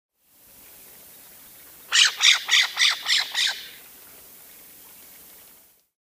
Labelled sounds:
California Scrub Jay (Aphelocoma californica)
- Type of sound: flight call
- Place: Panoche Rd, (near Paicines), San Benito County, California, United States
- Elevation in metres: 280
- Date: 2017-01-30 09:23